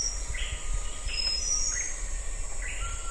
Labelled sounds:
Rufous-chested Flycatcher (Ficedula dumetoria)
- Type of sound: song
- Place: Planted Forests Zone, Wildlife Buffer, Sarawak, Malaysia
- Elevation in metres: 60
- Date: 2011-03-20 06:12